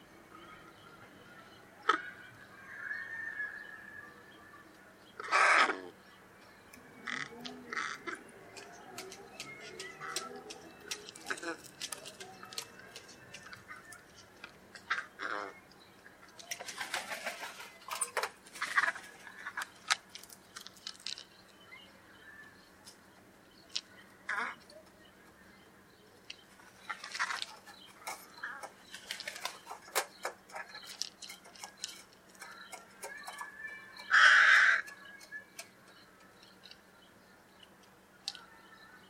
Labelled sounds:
Hooded Crow (Corvus cornix)